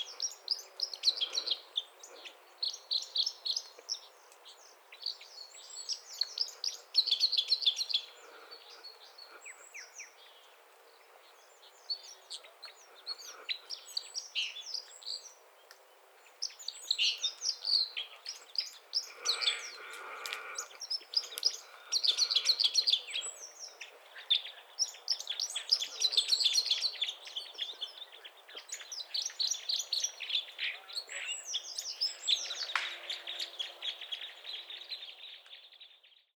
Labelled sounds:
Red Crossbill (Loxia curvirostra)
- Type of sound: song